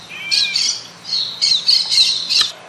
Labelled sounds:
Plain Parakeet (Brotogeris tirica)
- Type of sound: song
- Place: Antonina, Parana Pousada Vila Flor Sede Orninthos, Brazil
- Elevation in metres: 70
- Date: 2019-04-13 16:17